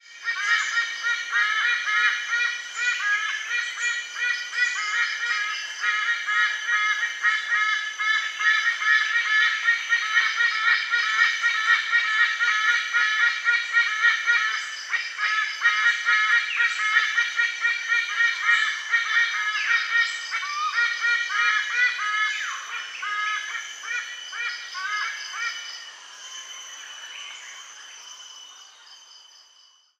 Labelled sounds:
White-bellied Sea Eagle (Haliaeetus leucogaster)
- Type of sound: call
- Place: Ketam Quarry, Singapore
- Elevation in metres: 10
- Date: 2021-01-27 09:30